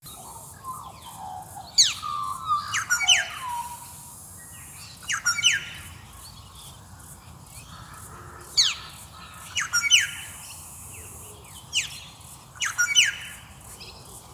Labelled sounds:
Australasian Figbird (Sphecotheres vieilloti)
- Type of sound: song
- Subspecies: vieilloti
- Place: Aspley, Brisbane City, Queensland, Australia
- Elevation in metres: 30
- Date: 2020-11-28 07:02